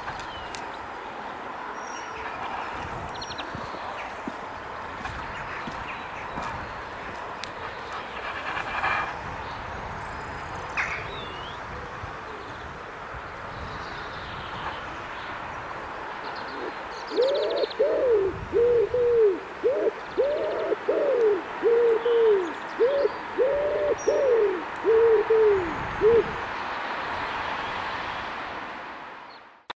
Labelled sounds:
Common Wood Pigeon (Columba palumbus)
- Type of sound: call